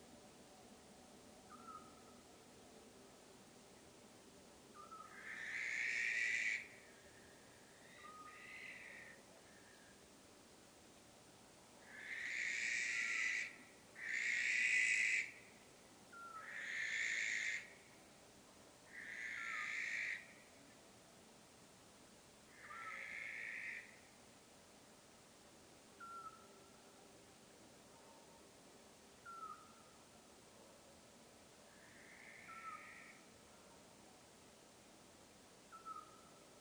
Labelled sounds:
Western Barn Owl (Tyto alba)
- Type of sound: call